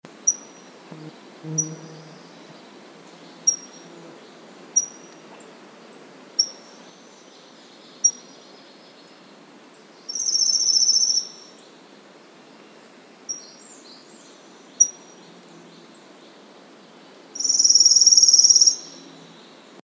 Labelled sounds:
Pale-legged Leaf Warbler (Phylloscopus tenellipes)
- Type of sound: call, song
- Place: Maoershan (nr Forest Research Station), Heilongjiang Province, China
- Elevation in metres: 360
- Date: 2012-07-13 06:00